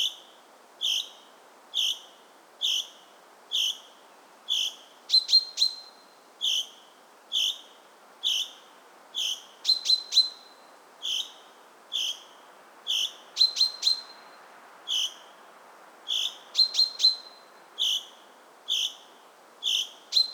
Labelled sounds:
Common Chaffinch (Fringilla coelebs)